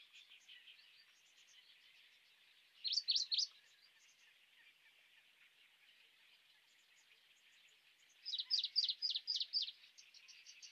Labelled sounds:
Black-browed Reed Warbler (Acrocephalus bistrigiceps)
- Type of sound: song